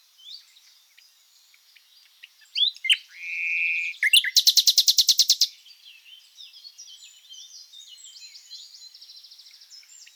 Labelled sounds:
Common Nightingale (Luscinia megarhynchos)
- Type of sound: song